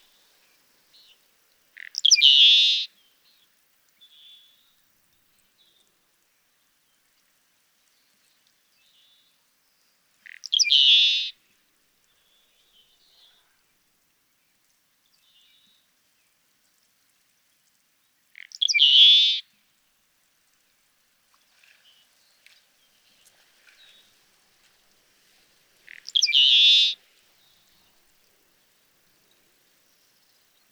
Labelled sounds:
Seaside Sparrow (Ammospiza maritima)
- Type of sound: song